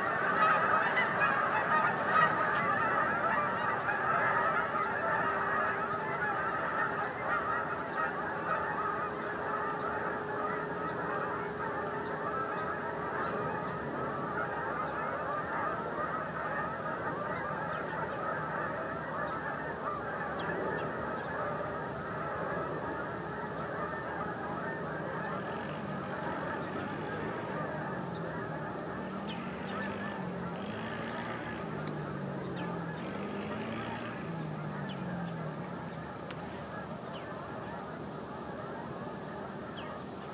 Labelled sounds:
Canada Goose (Branta canadensis)
- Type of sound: flight call